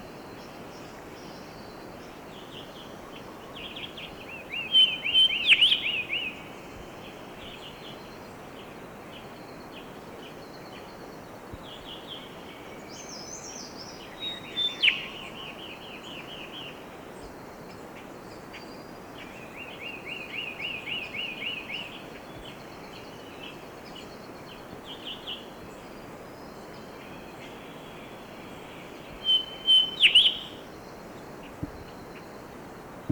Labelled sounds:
Grey-bellied Tesia (Tesia cyaniventer)
- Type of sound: song